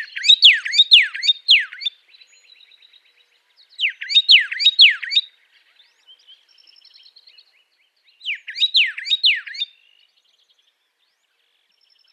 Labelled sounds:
Pyrrhuloxia (Cardinalis sinuatus)
- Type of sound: song